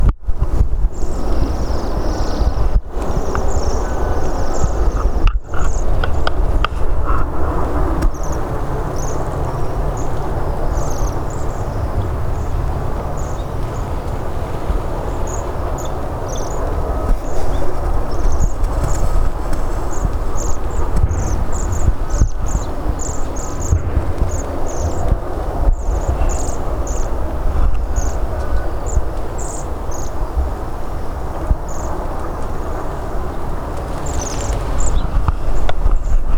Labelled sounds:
Bohemian Waxwing (Bombycilla garrulus)
- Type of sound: call
- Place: Cornell Township (near Cornell), Delta County, Michigan, United States
- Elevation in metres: 240
- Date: 2023-12-12 10:00
- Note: Continuation of XC855388 after a few birds returned to the berry tree. Unmodified recording of trills from about 3 birds in a berry tree in a yard in a farm area. They returned while the propane was still being delivered, but the truck engine was turned off